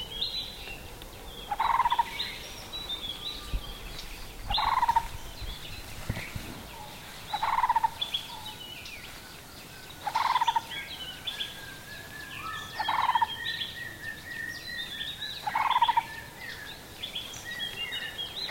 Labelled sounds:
Lineated Barbet (Psilopogon lineatus)
- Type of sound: call